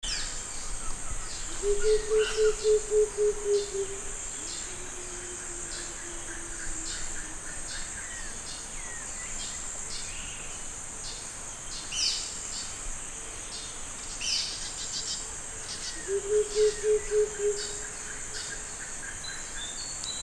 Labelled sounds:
Black-throated Coucal (Centropus leucogaster)
- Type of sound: call
- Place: Abidjan, Abidjan Department, Abidjan Autonomous District, Ivory Coast
- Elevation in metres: 80
- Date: 2021-12-12 09:00